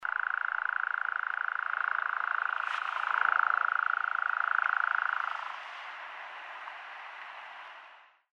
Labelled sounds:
Rufous-cheeked Nightjar (Caprimulgus rufigena)
- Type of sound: song
- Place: Bushberg Guestfarm, Namibia
- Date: 2016-11-13 5:00